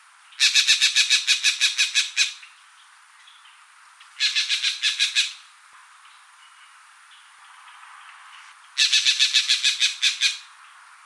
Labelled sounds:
Green Jay (Cyanocorax luxuosus)
- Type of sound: alarm call
- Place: Llano Estero Grande State Park, Weslaco, Hidalgo, Texas, United States
- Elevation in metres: 20
- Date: 2012-03-11 15:30
- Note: high pass filtering below 1K edited out about 10 seconds of silence